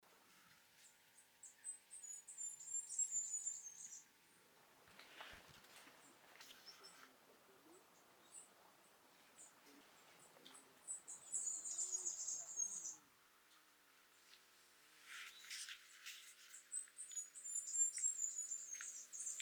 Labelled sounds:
Masked Flowerpiercer (Diglossa cyanea)
- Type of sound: song
- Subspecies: cyanea
- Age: adult
- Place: Reserva El Arrayán El Encano Pasto, Nariño, Colombia
- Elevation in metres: 2900
- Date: 2018-08-05 07:30
- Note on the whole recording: Sendero Reserva Natural El Arrayán - El Encano, Pasto, jornada Herederos del Planeta